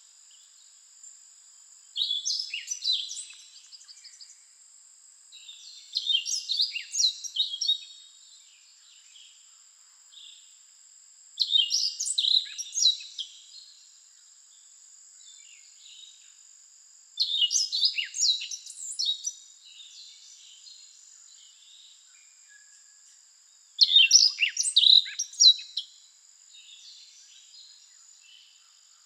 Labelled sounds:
Orange-billed Nightingale-Thrush (Catharus aurantiirostris)
- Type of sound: song